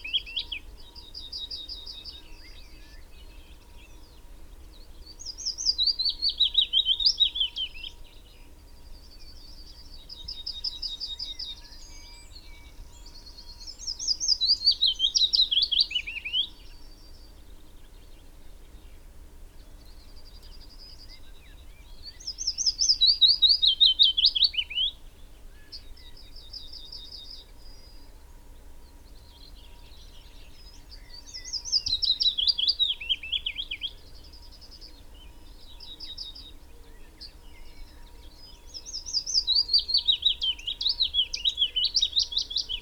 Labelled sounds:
Willow Warbler (Phylloscopus trochilus)
- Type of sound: song